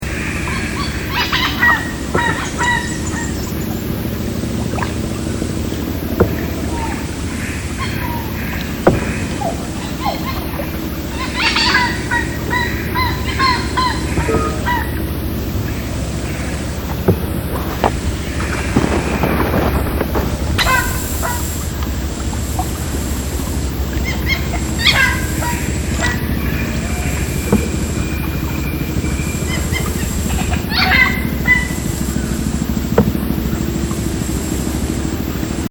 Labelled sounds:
Oriental Pied Hornbill (Anthracoceros albirostris)
- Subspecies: convexus
- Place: Pematanggadung, West Kalimantan, Borneo, Indonesia
- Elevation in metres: 10
- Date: 2008-12-03 15:44